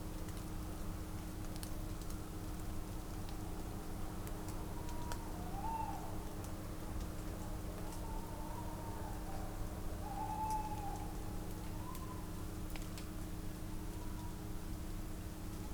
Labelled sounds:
Tawny Owl (Strix aluco)
- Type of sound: call